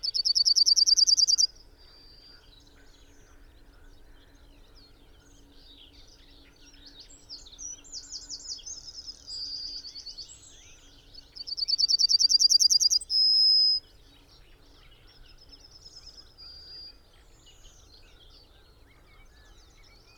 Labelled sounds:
Yellowhammer (Emberiza citrinella)
- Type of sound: song